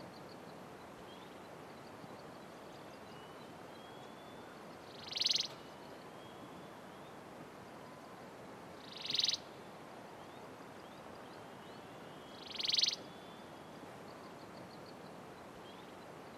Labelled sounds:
Grey-backed Cisticola (Cisticola subruficapilla)
- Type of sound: call